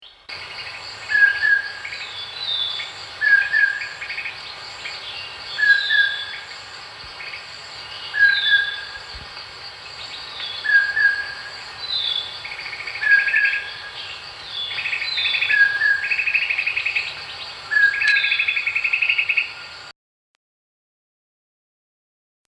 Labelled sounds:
Moustached Hawk-Cuckoo (Hierococcyx vagans)
- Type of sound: call
- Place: Malaysia
- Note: out of date sci name